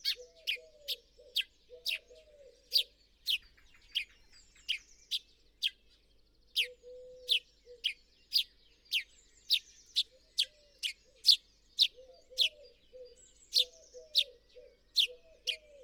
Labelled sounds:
House Sparrow (Passer domesticus)
- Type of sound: call